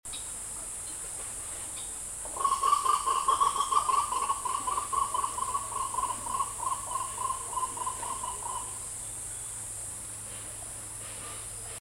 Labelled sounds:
Green Ibis (Mesembrinibis cayennensis)
- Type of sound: call
- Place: Finca El Gomo/ Vd Samaritana - Piamonte, Cauca, Colombia
- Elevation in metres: 260
- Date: 2021-08-22 09:00